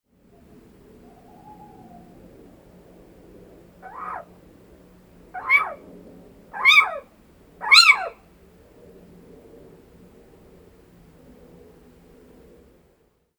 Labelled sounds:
Little Owl (Athene noctua)
- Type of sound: song
- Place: Near Meltham, West Yorkshire, England, United Kingdom
- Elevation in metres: 220
- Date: 2022-03-28 22:21
- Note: Unattended recording near nest site